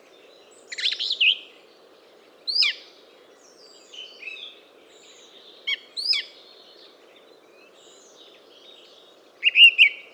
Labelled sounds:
Song Thrush (Turdus philomelos)
- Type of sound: song